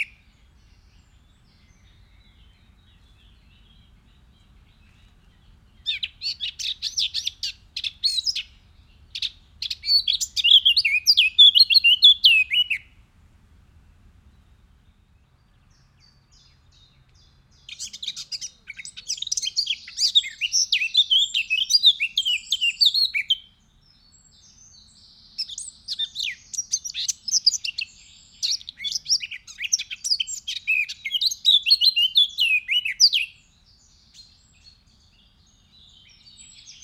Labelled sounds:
Eurasian Blackcap (Sylvia atricapilla)
- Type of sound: song